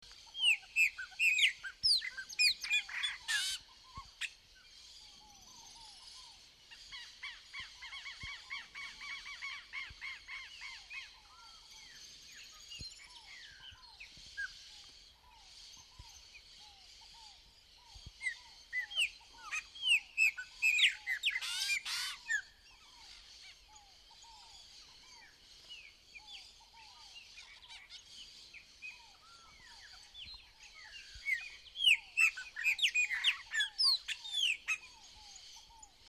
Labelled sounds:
Chopi Blackbird (Gnorimopsar chopi)
- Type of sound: song
- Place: Dianópolis, Tocantins State, Brazil
- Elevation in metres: 600
- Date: 2008-05-19 09:30